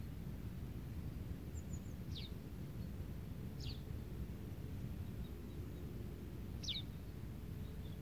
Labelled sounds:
Tawny Pipit (Anthus campestris)
- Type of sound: flight call
- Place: Telpost Brobbelbies Zuid (Najaar) (near Uden), Uden, Noord-Brabant, Netherlands
- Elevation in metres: 20
- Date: 2022-08-25 07:01
- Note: Enigszins versterkt en ruisonderdrukking